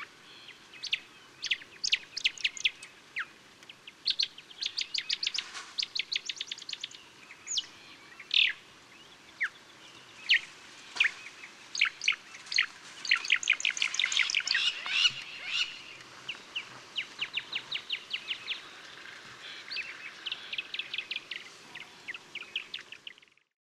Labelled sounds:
Kalahari Scrub Robin (Cercotrichas paena)
- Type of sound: song